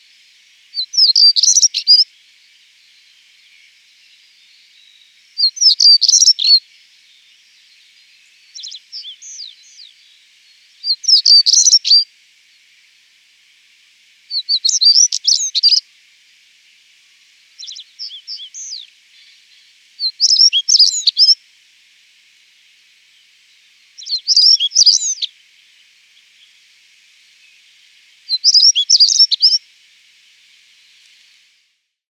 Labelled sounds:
European Stonechat (Saxicola rubicola)
- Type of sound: song